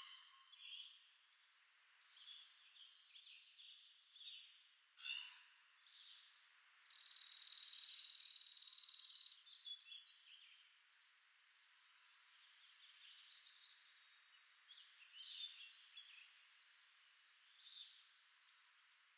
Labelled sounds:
Chipping Sparrow (Spizella passerina)
- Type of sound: song